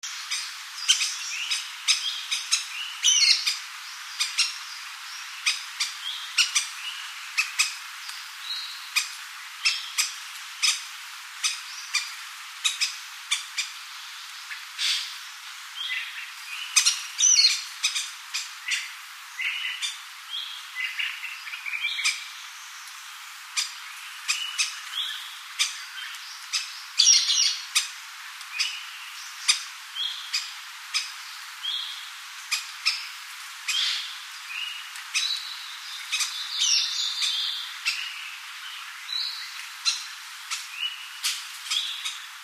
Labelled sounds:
Sultan Tit (Melanochlora sultanea)
- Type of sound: call
- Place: Vietnam
- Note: Calling from large moss-covered trees along the road near Bompu Camp, Eagle Nest